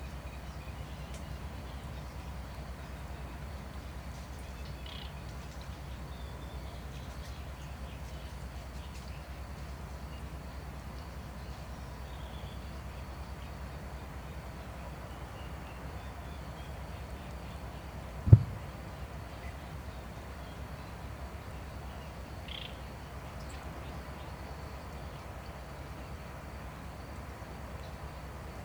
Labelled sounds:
Baillon's Crake (Zapornia pusilla)